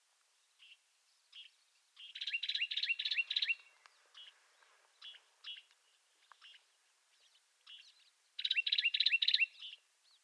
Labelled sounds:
Juniper Titmouse (Baeolophus ridgwayi)